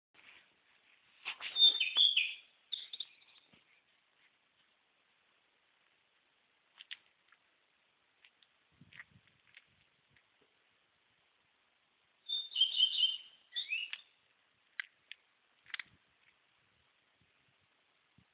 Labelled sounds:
Common Redstart (Phoenicurus phoenicurus)
- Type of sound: song
- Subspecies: phoenicurus
- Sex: male
- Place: Busto Arsizio, Province of Varese, Lombardy, Italy
- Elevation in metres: 220
- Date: 2013-06-06 03:30